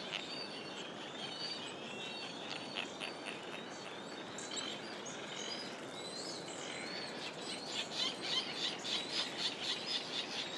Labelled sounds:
White Tern (Gygis alba)
- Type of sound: call